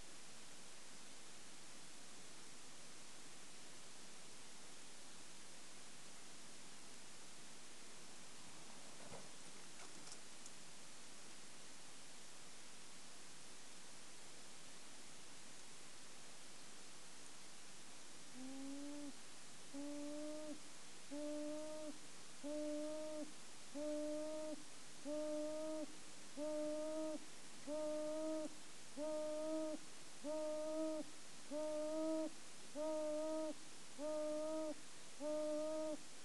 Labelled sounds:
Tawny Frogmouth (Podargus strigoides)
- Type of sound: song